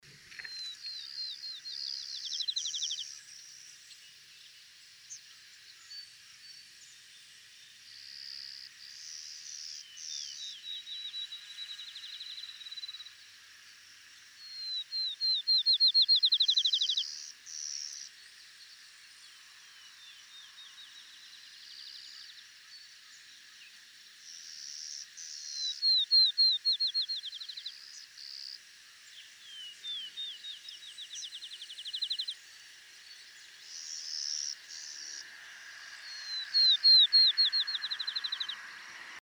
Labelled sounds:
Field Sparrow (Spizella pusilla)
- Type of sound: song
- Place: Clarkston Rd, Oakland County, Michigan, United States
- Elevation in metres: 300
- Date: 2016-07-08 10:00